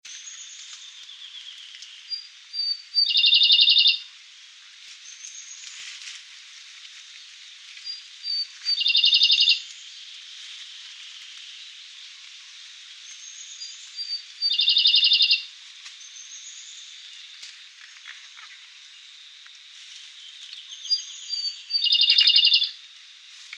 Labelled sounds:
Brown Emutail (Bradypterus brunneus)
- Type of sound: song
- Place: Vohiparara trail, Ranomafana NP, Fianarantsoa Prov., Madagascar
- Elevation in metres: 1173
- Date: 2010-11-12 12:23